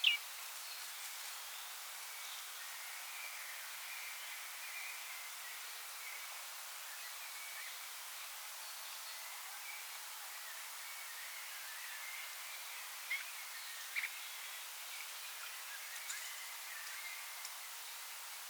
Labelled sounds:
Eurasian Reed Warbler (Acrocephalus scirpaceus)